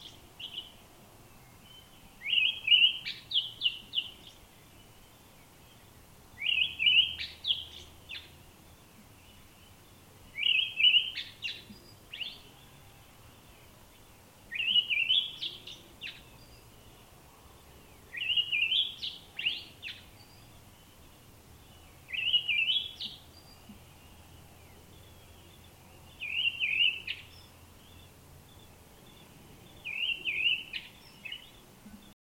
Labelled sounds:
Olive Thrush (Turdus olivaceus)
- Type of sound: song